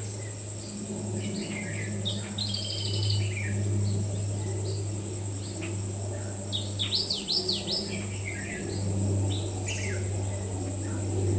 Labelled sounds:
Grey-crowned Warbler (Phylloscopus tephrocephalus)